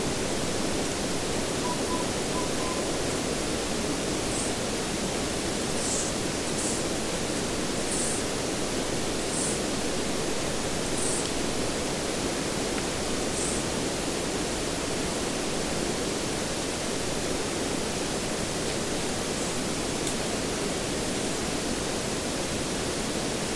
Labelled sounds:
Northern Saw-whet Owl (Aegolius acadicus)
- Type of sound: begging call, call
- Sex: male
- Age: adult, nestling
- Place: Cedar Spring, San Gabriel Mountains, Los Angeles County, California, United States
- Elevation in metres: 2100
- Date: 2020-07-14 22:03
- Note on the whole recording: Adult male toots and begging calls by multiple nestlings. Recorded with a Wildlife Acoustics Song Meter Mini deployed about 12 meters under an occupied nest. Recording was obtained automatically at pre-set intervals; I was not present at the time. Habitat: open forest on a north-facing slope with white fir, Jeffrey pine, incense cedar, and sugar pine. Edits: trimmedr, DC offset removed, and normalized to -3 dB